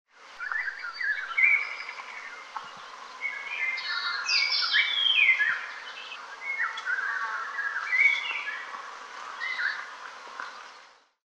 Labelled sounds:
African Hill Babbler (Sylvia abyssinica)
- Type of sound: song
- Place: Harenna Forest, Ethiopia
- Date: 2015-12-10 11:00